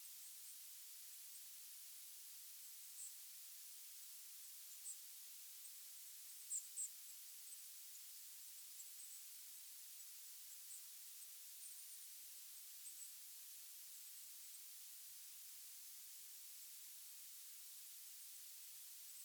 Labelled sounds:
Goldcrest (Regulus regulus)